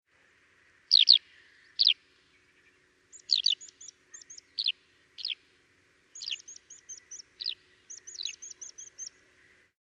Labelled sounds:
Eurasian Skylark (Alauda arvensis)
- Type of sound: call
- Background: (Achtergrond: Graspieper)
- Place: Achterhaven Zeebrugge, West-Vlaanderen, Belgium
- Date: 2007-09-30 09:30